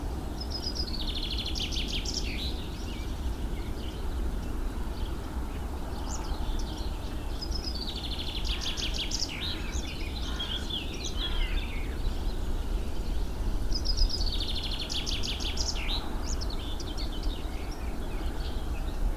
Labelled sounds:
Common Chaffinch (Fringilla coelebs)
- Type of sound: song
- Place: Linden, Cuijk, Noord-Brabant, Netherlands
- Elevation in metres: 10
- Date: 2021-04-29 06:59